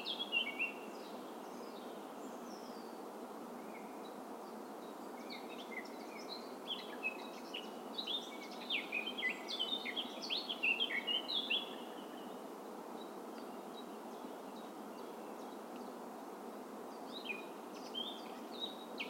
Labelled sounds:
Eurasian Blackcap (Sylvia atricapilla)
- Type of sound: song